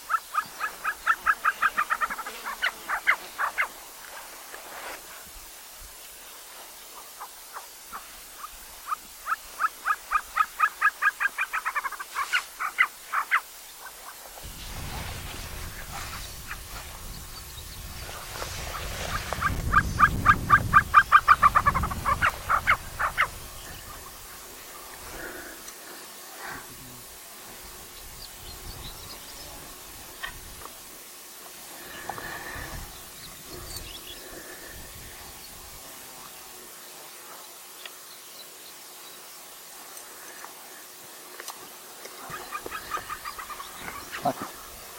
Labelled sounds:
Tibetan Snowcock (Tetraogallus tibetanus)